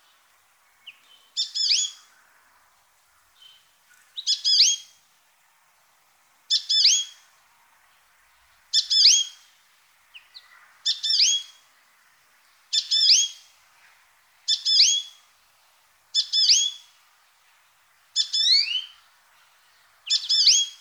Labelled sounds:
American Goldfinch (Spinus tristis)
- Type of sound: song